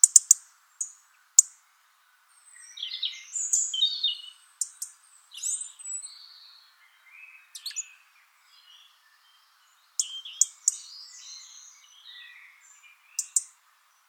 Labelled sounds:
European Robin (Erithacus rubecula)